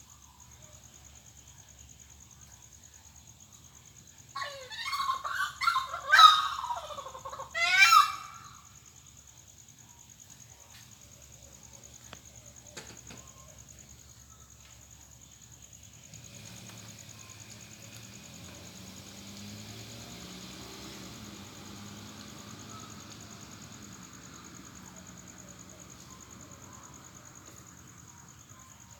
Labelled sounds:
Orange-footed Scrubfowl (Megapodius reinwardt)
- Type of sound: duet